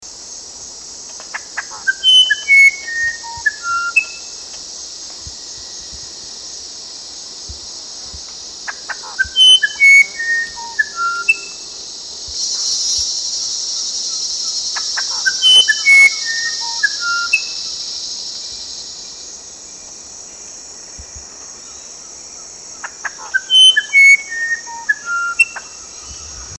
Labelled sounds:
Musician Wren (Cyphorhinus arada)
- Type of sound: song
- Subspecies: arada
- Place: Presidente Figueiredo, State of Amazonas, Brazil
- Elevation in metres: 110
- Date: 2018-09-17 07:30